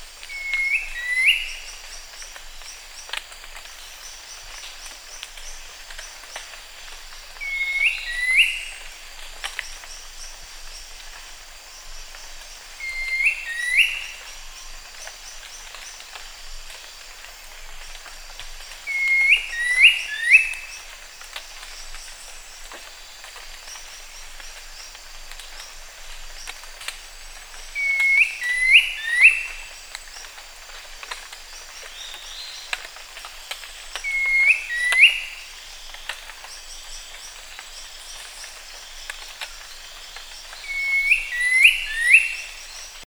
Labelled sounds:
Long-tailed Woodcreeper (Deconychura longicauda)
- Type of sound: canto